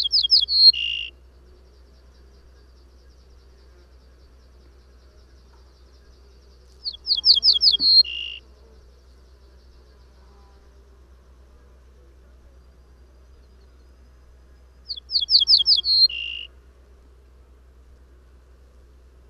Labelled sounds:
Ortolan Bunting (Emberiza hortulana)
- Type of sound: song